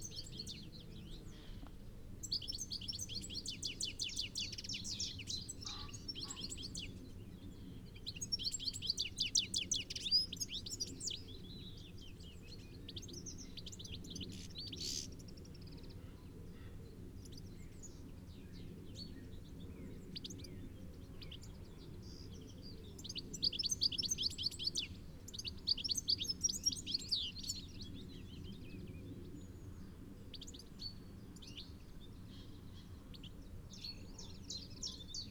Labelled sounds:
European Goldfinch (Carduelis carduelis)
- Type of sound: song
- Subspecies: carduelis
- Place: Ryedale District (near West Lutton), North Yorkshire, England, United Kingdom
- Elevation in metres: 100
- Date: 2022-04-18 08:23